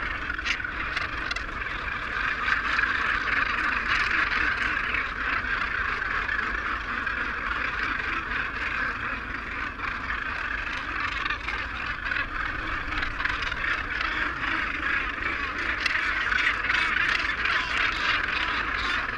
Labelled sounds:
Northern Gannet (Morus bassanus)